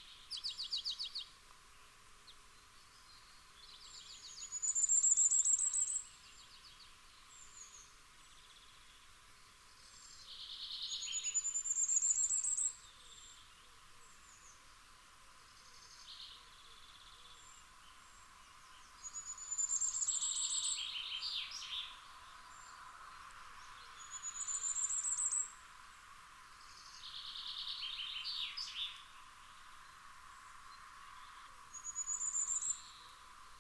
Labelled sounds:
Common Firecrest (Regulus ignicapilla)
- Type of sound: song